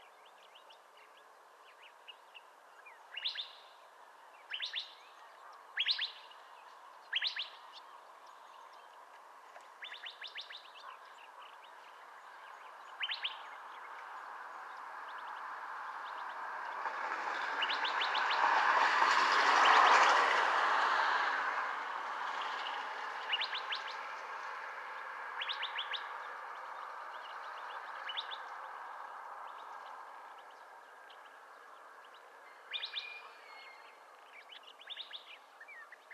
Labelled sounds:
Curve-billed Thrasher (Toxostoma curvirostre)